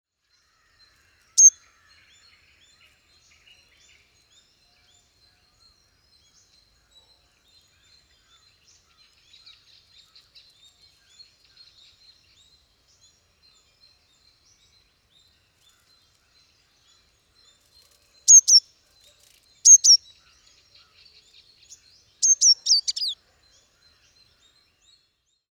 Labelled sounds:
Purple-rumped Sunbird (Leptocoma zeylonica)
- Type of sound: call, song
- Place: GKVK Campus, Bangalore, Karnataka, India
- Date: 2019-04-02 6:15